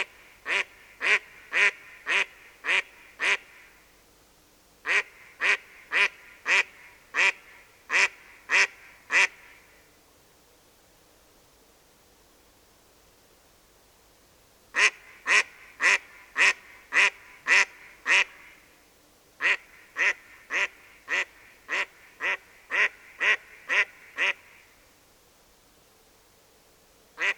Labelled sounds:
Mallard (Anas platyrhynchos)
- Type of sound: call